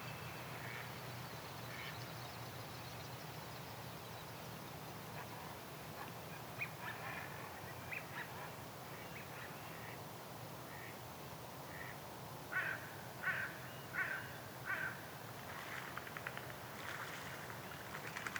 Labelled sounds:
Eurasian Wigeon (Mareca penelope)